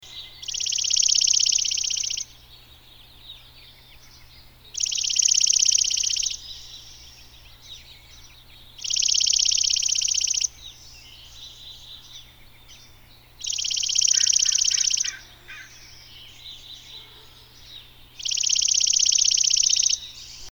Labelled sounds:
Dark-eyed Junco (Junco hyemalis)
- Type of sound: song
- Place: Brier, Snohomish Co., Washington, United States
- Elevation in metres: 100
- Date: 2011-04-23 06:40
- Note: natural vocalization; 'Oregon' Junco, either oregonus or shufeldti